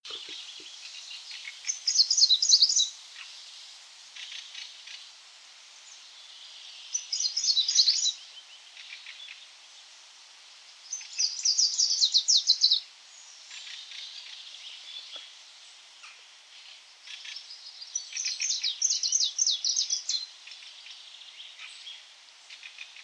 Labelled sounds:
Greenish Warbler (Phylloscopus trochiloides)
- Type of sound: song
- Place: Backens kyrka, Umeå, Umeå Municipality, Västerbottens län, Sweden
- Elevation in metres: 10
- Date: 2021-06-14 08:30